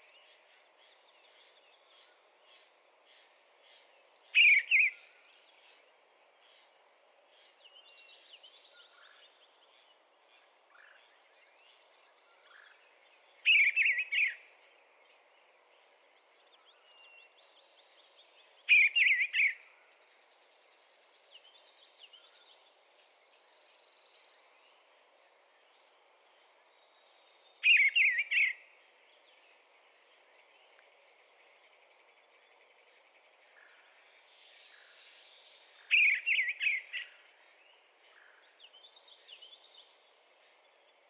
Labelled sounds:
Eastern Bluebird (Sialia sialis)
- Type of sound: song